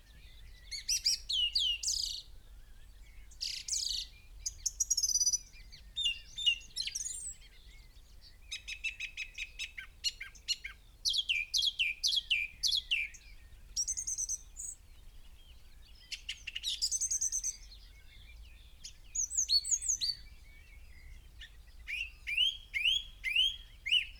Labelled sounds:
Song Thrush (Turdus philomelos)
- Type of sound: song